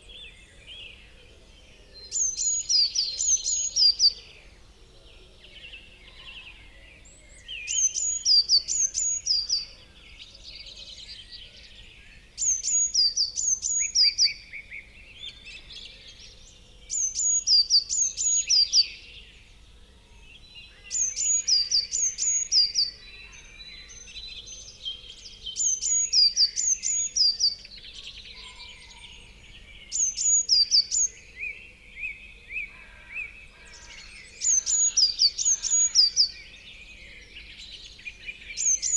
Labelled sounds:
Eurasian Blue Tit (Cyanistes caeruleus)
- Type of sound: call